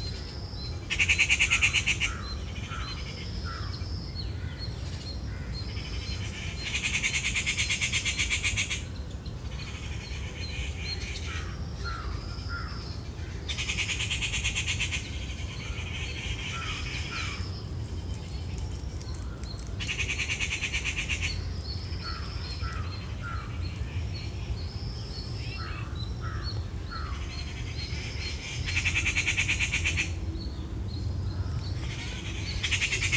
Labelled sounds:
Rufous Treepie (Dendrocitta vagabunda)